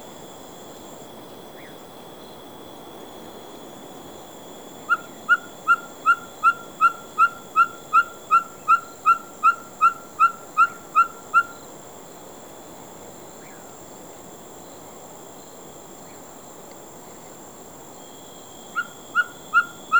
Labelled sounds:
Ferruginous Pygmy Owl (Glaucidium brasilianum)
- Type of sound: call